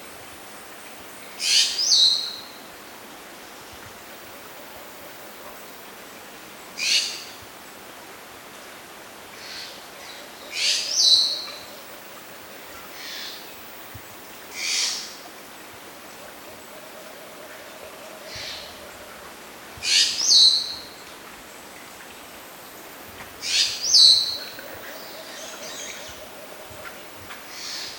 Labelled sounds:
Tablas Drongo (Dicrurus menagei)
- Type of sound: call